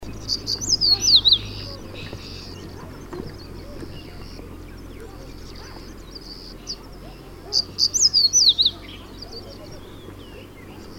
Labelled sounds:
Crested Bunting (Emberiza lathami)
- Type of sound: song
- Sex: male
- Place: Chamoli Gopeshwar, Chamoli, Uttarakhand, India
- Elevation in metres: 1700
- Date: 2013-05-21 10:30